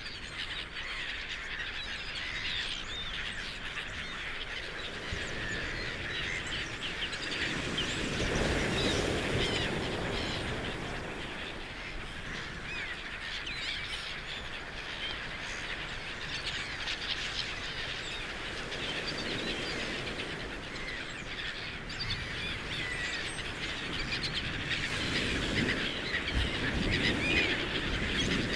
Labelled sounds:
Black-headed Gull (Chroicocephalus ridibundus)